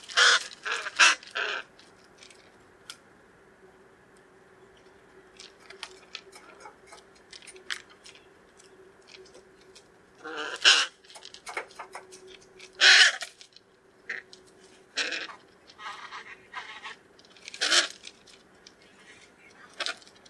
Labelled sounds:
Hooded Crow (Corvus cornix)
- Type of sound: call, juvenile grunting
- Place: Berlin-Kreuzberg, Germany
- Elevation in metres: 40
- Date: 2022-08-29 07:53